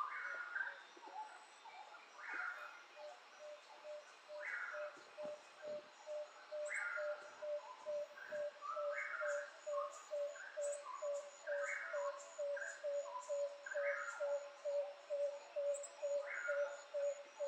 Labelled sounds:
Tawny-bellied Screech Owl (Megascops watsonii)
- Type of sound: song